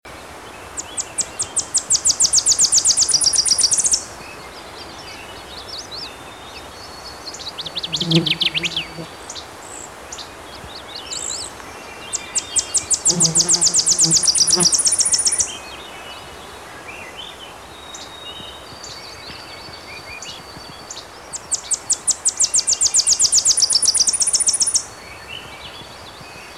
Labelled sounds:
Tennessee Warbler (Leiothlypis peregrina)
- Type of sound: song
- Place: Nesowadnehunk Tote Road (south of Nesowadnehunk Field), Baxter State P, United States
- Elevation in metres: 440
- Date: 2006-07-09